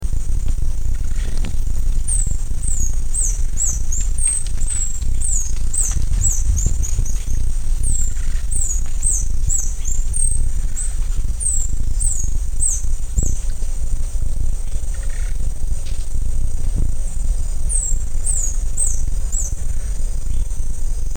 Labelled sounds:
Reddish Hermit (Phaethornis ruber)
- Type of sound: song
- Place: Tahuayo Lodge, Loreto, Peru
- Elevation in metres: 200
- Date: 2005-07-17 10:30